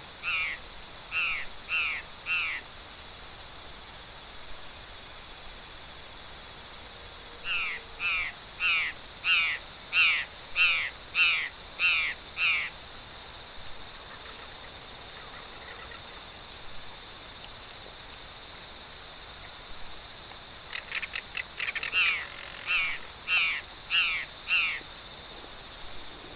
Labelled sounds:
Curl-crested Jay (Cyanocorax cristatellus)
- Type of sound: call